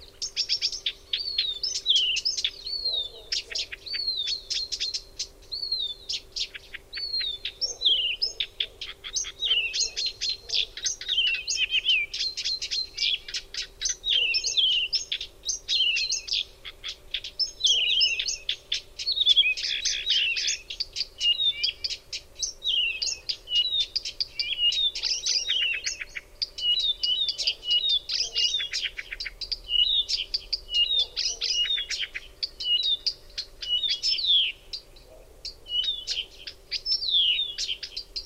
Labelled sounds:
Blyth's Reed Warbler (Acrocephalus dumetorum)